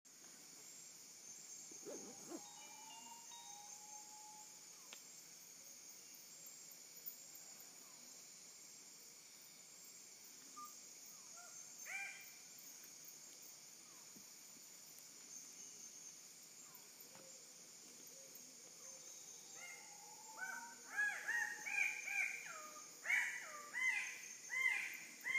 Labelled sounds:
Red Bird-of-paradise (Paradisaea rubra)
- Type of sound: call
- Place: Meos Mansar, Kabupaten Raja Ampat, Papua Barat, Indonesia
- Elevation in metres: 100
- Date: 2017-05-13 17:30
- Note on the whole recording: We were visiting Kri Island for a diving vacation. The trip to Gan was offered so we took a boat to the village, met the guide, and hiked up the hill to a spot with benches at the base of a tree prepared for viewing mating of Red Bird of Paradise. I recorded the sounds with my iPhone 6. There were about 5 birds squabbling in the tree top. Difficult to see from directly below but color and plumage was clear enough